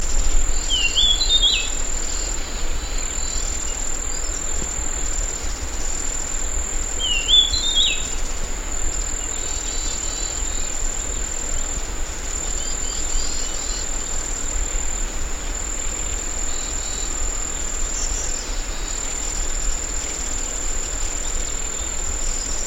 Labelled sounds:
Dusky Fulvetta (Schoeniparus brunneus)
- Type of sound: song
- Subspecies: superciliaris
- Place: Guangdong province, Nan Kun Shan, China
- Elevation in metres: 550
- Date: 2011-07-02